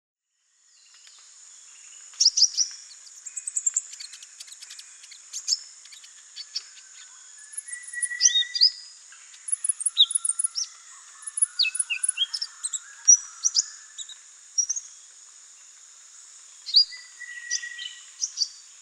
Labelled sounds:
Van Hasselt's Sunbird (Leptocoma brasiliana)
- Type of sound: song
- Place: Kawag Danum, Sabah, Borneo, Malaysia
- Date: 2017-02-18 10:30